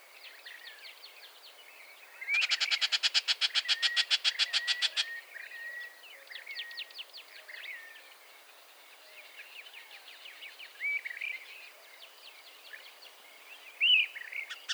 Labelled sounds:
Bullock's Oriole (Icterus bullockii)